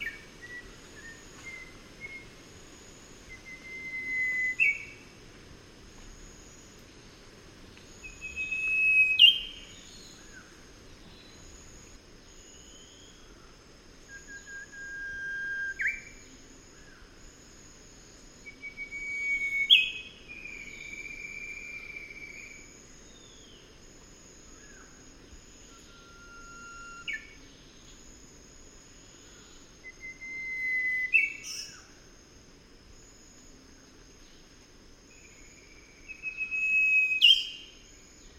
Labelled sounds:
Tanimbar Bush Warbler (Horornis carolinae)
- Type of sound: song